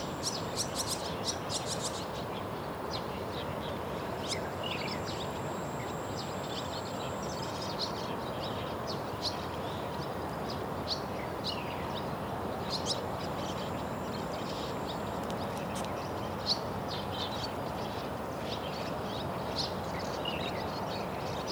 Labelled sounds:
Barn Swallow (Hirundo rustica)